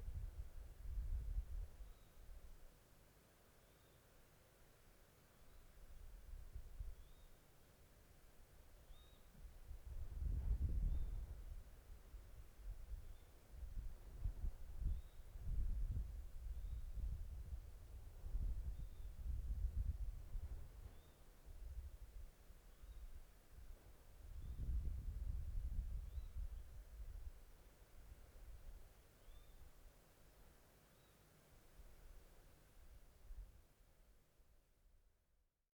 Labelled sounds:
Northern Lapwing (Vanellus vanellus)
- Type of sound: nocturnal flight call